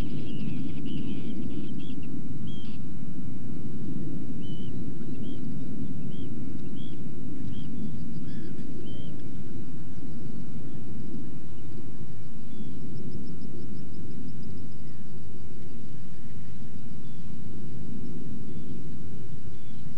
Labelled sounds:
Arctic Tern (Sterna paradisaea)
- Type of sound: flight call